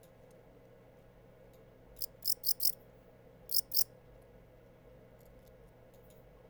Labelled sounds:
Rhodope Dark Bush-cricket (Pholidoptera rhodopensis)
- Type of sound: calling song
- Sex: male
- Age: adult
- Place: Pirin Mts., above Bansko, Shiligarnika & above Bunderishka Polyana, Bulgaria
- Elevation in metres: 1800
- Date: 2009-07-29 20:50
- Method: studio recording